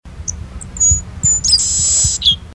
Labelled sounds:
White-browed Blackbird (Leistes superciliaris)
- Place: Tapira, Minas Gerais state, Brazil
- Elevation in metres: 1200
- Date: 2007-12-05 11:00